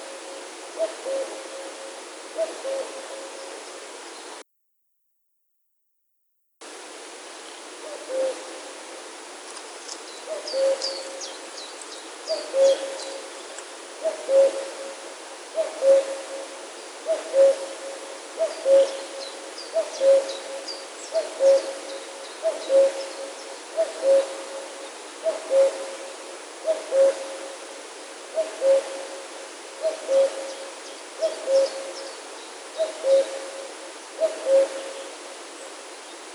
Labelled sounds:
Common Cuckoo (Cuculus canorus)
- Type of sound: song